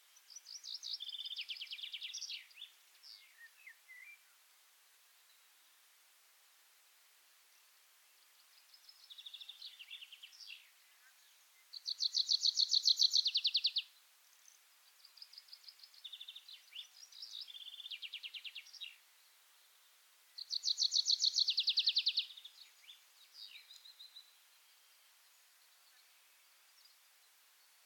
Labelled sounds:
Tree Pipit (Anthus trivialis)
- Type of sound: song